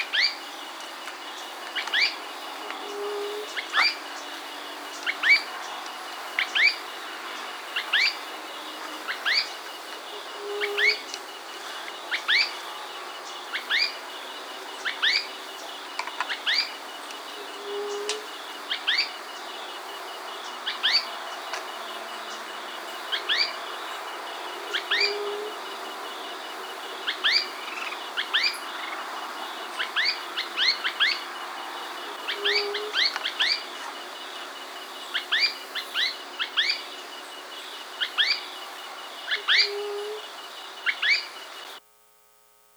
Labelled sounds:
Azara's Spinetail (Synallaxis azarae)
- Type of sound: song